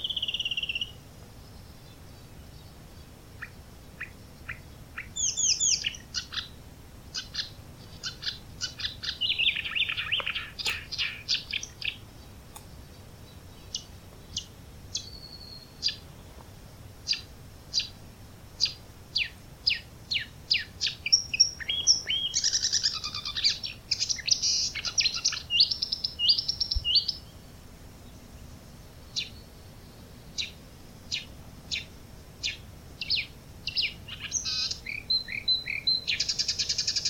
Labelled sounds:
Marsh Warbler (Acrocephalus palustris)
- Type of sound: song